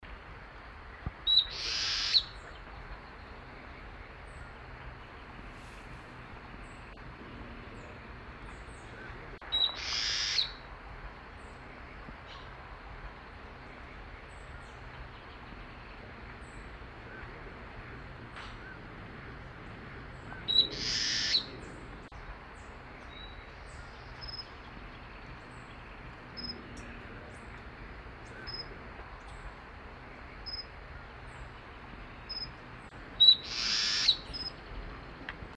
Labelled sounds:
Ochre-rumped Antbird (Drymophila ochropyga)
- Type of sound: song
- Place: Taquaril - Petrópolis - RJ, Brazil
- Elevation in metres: 1150
- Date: 2009-03-21 09:50